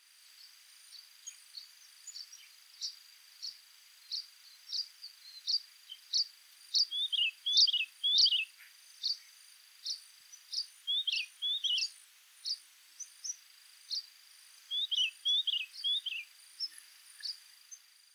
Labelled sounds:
Orange-breasted Waxbill (Amandava subflava)
- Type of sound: call
- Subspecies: subflava
- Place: Mbuela, Kisantu, Bas-Congo, Congo (Democratic Republic)
- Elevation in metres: 550
- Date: 2017-03-26 08:30
- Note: Single bird calling while flying over